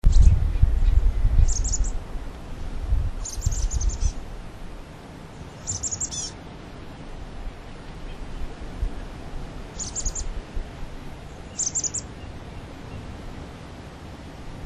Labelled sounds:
Chestnut-backed Chickadee (Poecile rufescens)
- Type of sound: call
- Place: East Sooke Park, Vancouver Island British Columbia, Canada
- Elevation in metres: 30
- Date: 2011-10-14 16:00